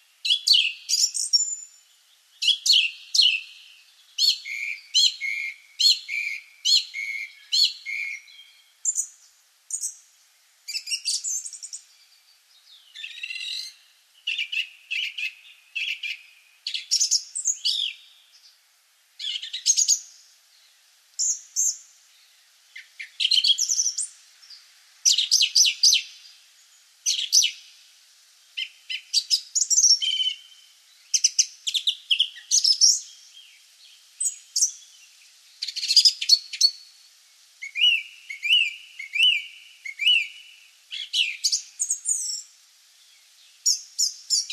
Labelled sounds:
Song Thrush (Turdus philomelos)
- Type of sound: song